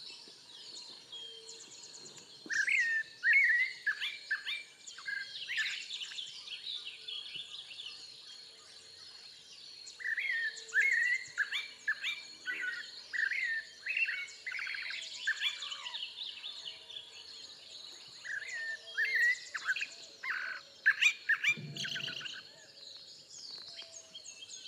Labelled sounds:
Rufous-backed Thrush (Turdus rufopalliatus)
- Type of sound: song